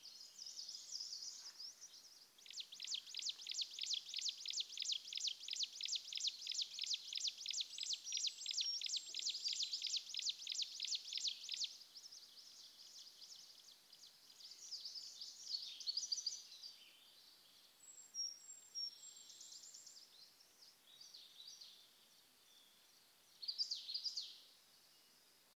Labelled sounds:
Chinese Leaf Warbler (Phylloscopus yunnanensis)
- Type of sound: song